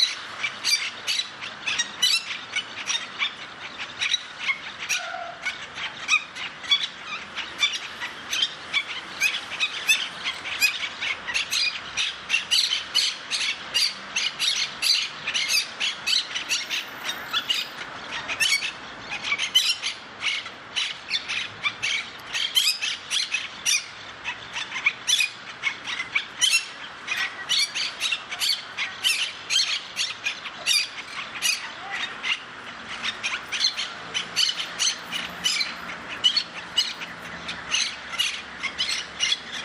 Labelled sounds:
Monk Parakeet (Myiopsitta monachus)